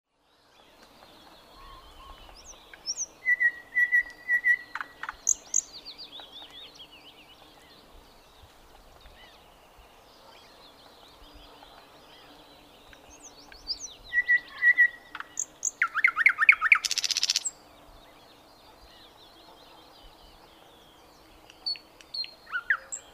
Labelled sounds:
Thrush Nightingale (Luscinia luscinia)
- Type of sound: song
- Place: Poland Turzyn, Mazowieckie Voivodeship, Poland
- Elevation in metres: 80
- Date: 2022-05-02 07:30